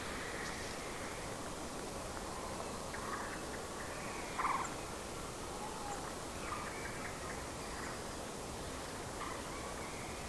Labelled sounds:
Eurasian Jay (Garrulus glandarius)